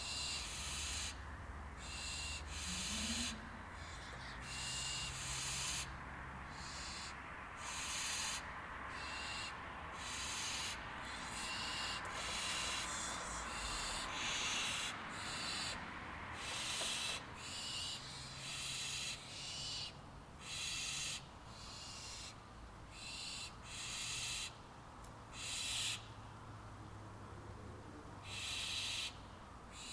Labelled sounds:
Western Barn Owl (Tyto alba)